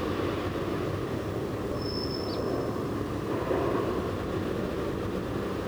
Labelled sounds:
Wood Sandpiper (Tringa glareola)
- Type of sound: nocturnal flight call
- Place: Plaça Vila VNG - Catalunya, Spain
- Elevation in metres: 20
- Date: 2023-03-24 00:19